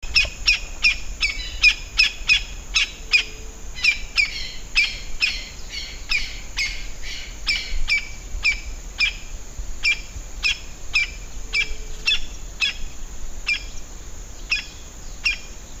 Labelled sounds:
Campo Flicker (Colaptes campestris)
- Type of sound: call
- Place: Centro, Angelina, Santa Catarina, Brazil
- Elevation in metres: 430
- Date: 2010-01-31 10:03